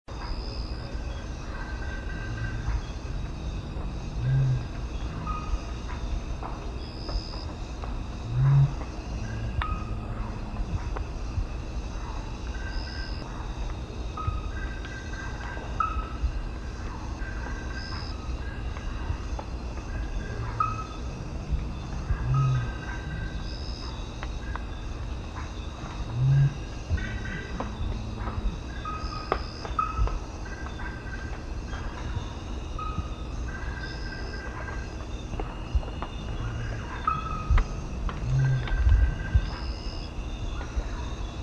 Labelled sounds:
Razor-billed Curassow (Mitu tuberosum)
- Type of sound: song
- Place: Reserva Biológica do Jarú, Ji-Paraná, Rondônia, Brazil
- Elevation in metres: 260
- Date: 2006-09-09 2:45
- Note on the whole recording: DCB 546-14